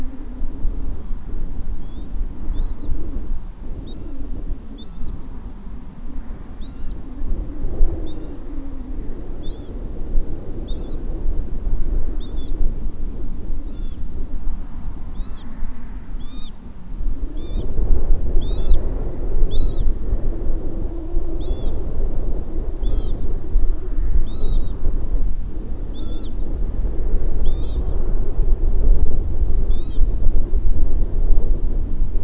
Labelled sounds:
Northern Lapwing (Vanellus vanellus)
- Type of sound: call, nocturnal flight call
- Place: Nürtingen Galgenberg, Stuttgart, Baden-Württemberg, Germany
- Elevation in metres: 380
- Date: 2012-10-13 00:10
- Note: Bird calling during the night in heavy wind High-Pass-filtered with frequency 500 Hz and roll-off 6 dB